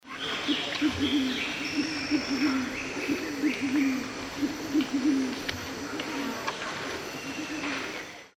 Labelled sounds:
Zoe's Imperial Pigeon (Ducula zoeae)
- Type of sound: call, song, song/call
- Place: Frieda River Plains, East Sepik Province, Papua New Guinea
- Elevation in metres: 50
- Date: 2009-10-18 07:45